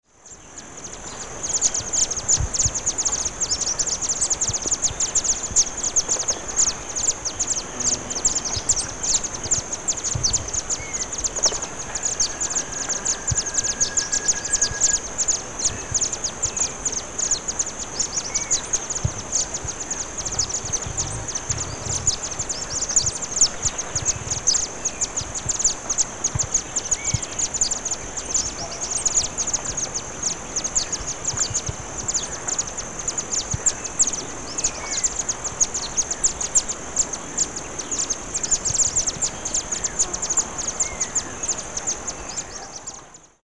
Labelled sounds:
Band-rumped Swift (Chaetura spinicaudus)
- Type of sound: flight call
- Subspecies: aetherodroma
- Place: Pichincha: Pedro Vicente de Maldonado, Ecuador
- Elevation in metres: 500
- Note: Moore et al. 2013: Bird Sounds of Ecuador DVD. Large flock